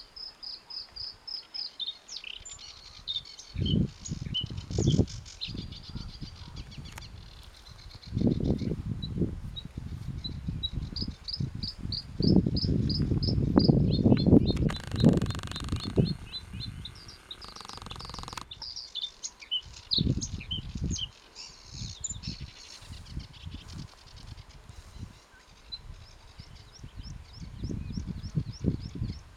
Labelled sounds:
Bluethroat (Luscinia svecica)
- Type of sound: song